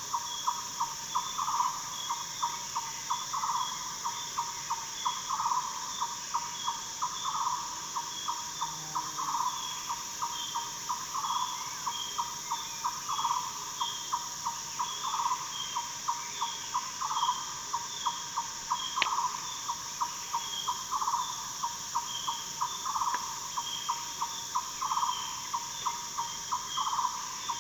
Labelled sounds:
Yellow-crowned Barbet (Psilopogon henricii)
- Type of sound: song